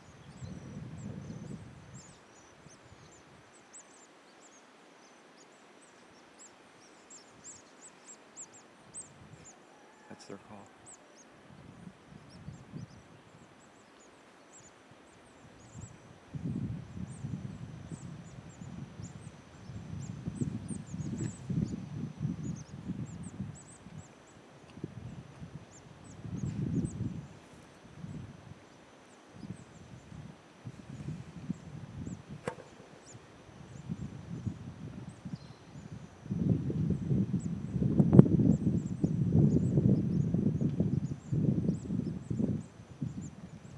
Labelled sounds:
Lesser Antillean Swift (Chaetura martinica)
- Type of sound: alarm call